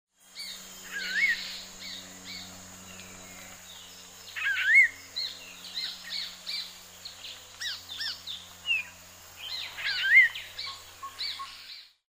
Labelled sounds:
Slender-billed Greenbul (Stelgidillas gracilirostris)
- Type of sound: call
- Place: Kibale National Park, Western Region, Uganda
- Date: 2022-06-20 11:00